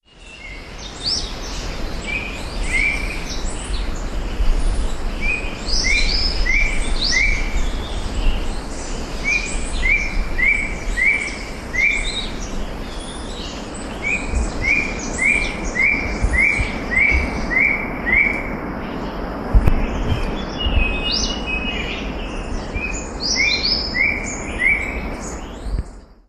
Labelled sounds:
Rusty-breasted Cuckoo (Cacomantis sepulcralis)
- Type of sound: song
- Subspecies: sepulcralis
- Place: Mount Kanlaon, Negros, Philippines
- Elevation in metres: 2300
- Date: 2012-03-15 09:00